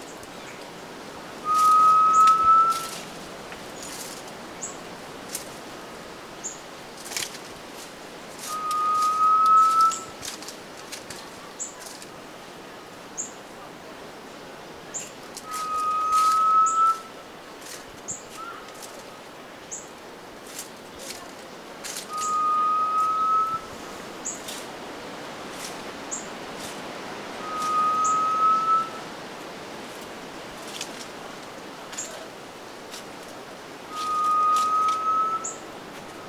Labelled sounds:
Rufous-throated Partridge (Arborophila rufogularis)
- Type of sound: call